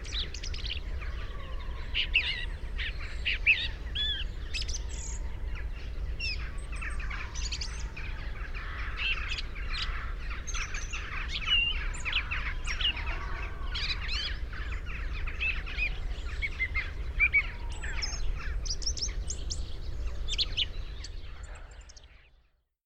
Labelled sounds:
Song Thrush (Turdus philomelos)
- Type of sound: song